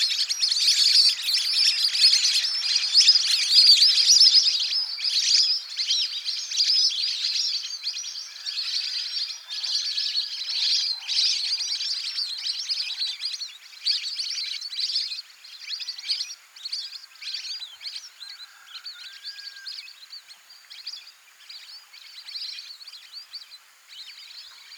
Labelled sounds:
Lesser Whistling Duck (Dendrocygna javanica)
- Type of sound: call